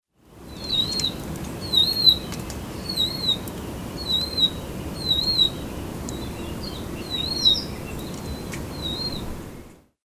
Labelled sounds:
Siberian Rubythroat (Calliope calliope)
- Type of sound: call
- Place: Dadong Mt. Trail, Shulin City, Taipei County, Taiwan
- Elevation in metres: 400
- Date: 2010-03-18 06:30